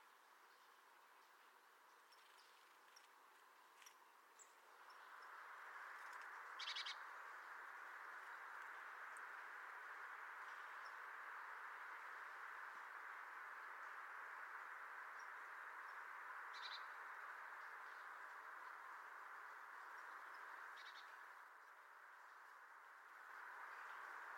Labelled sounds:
Great Tit (Parus major)